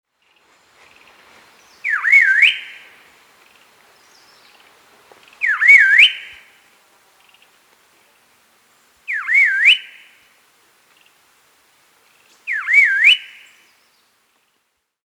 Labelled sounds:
Assam Laughingthrush (Trochalopteron chrysopterum)
- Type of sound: call
- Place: Mount Victoria, Myanmar
- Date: 2006-12-19